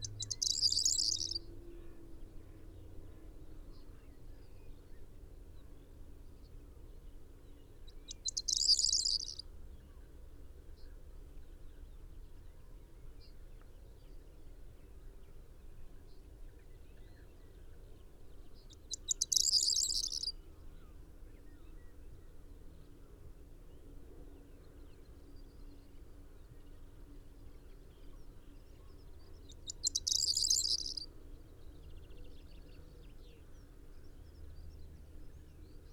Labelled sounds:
Corn Bunting (Emberiza calandra)
- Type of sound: song